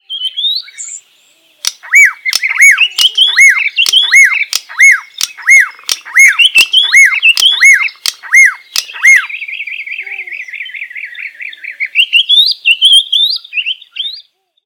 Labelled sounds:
Black-backed Puffback (Dryoscopus cubla)
- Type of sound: song
- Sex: male
- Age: adult
- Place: City of Matlosana (near Klerksdorp), Southern DC, North West, South Africa
- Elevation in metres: 1400
- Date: 2021-02-10 05:30
- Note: Calling from scattered thorn trees along hillside